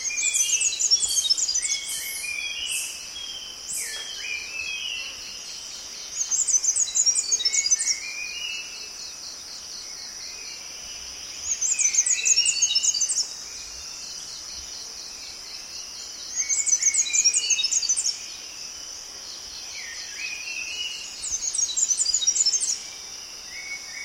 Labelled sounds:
Black-crowned White-eye (Zosterops atrifrons)
- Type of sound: song